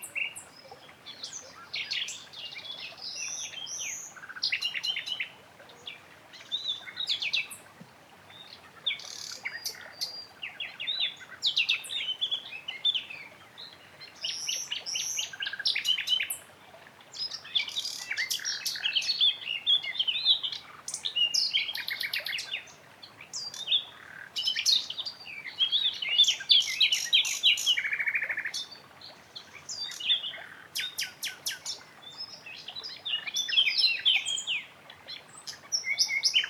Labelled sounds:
Common Nightingale (Luscinia megarhynchos)
- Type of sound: song